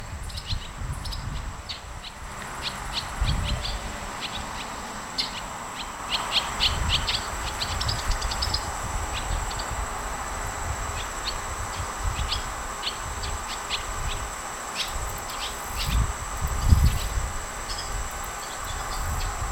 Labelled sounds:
Barn Swallow (Hirundo rustica)
- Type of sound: call
- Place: Berkeley Township, Ocean County, New Jersey, United States
- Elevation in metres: 0
- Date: 2019-08-12 10:00
- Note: Jit and Chitter